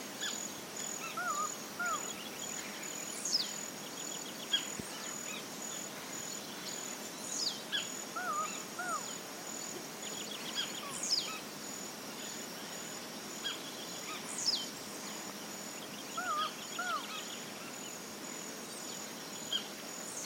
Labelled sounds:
Buckley's Forest Falcon (Micrastur buckleyi)
- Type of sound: song